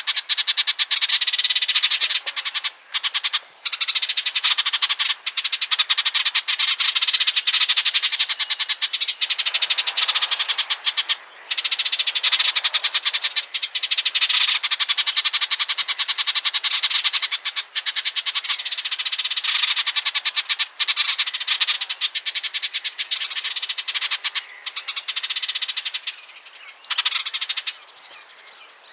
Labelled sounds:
Melodious Warbler (Hippolais polyglotta)
- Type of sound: alarm call